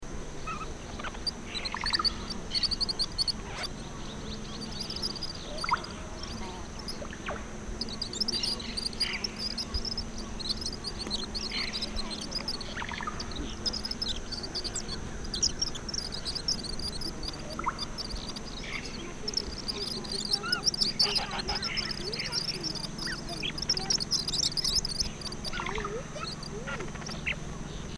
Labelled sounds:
White-rumped Sandpiper (Calidris fuscicollis)
- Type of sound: call
- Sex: female, male
- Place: Carauari, State of Amazonas, Brazil
- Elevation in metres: 100
- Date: 2014-10-07 11:00